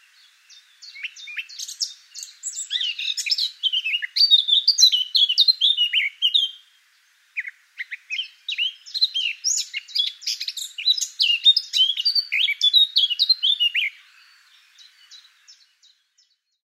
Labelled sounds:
Eurasian Blackcap (Sylvia atricapilla)
- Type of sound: song